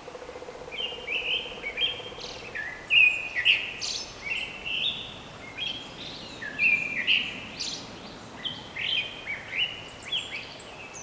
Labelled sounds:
Grey-backed Thrush (Turdus hortulorum)